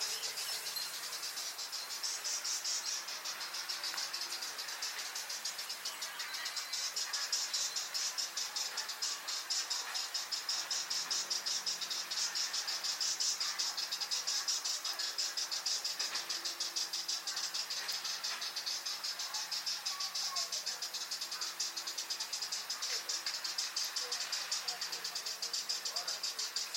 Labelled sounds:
Eurasian Blackcap (Sylvia atricapilla)
- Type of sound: alarm call